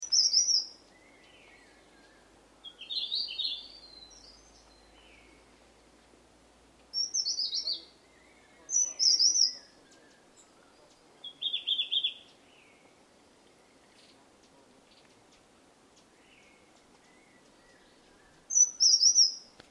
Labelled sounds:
Rufous-winged Fulvetta (Schoeniparus castaneceps)
- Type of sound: call, song
- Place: Pangolakha WLS, East Sikkim, Sikkim, India
- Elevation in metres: 2500
- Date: 2019-04-29 09:20